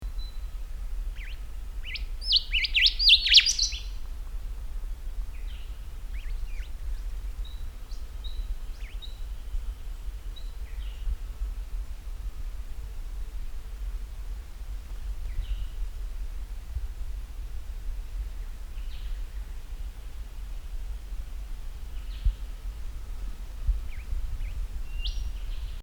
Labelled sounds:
Rufous Whistler (Pachycephala rufiventris)
- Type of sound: call, song
- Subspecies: rufiventris
- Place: Mogo Creek, Yengo National Park, New South Wales, Australia
- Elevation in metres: 240
- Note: There is a call at the end of the track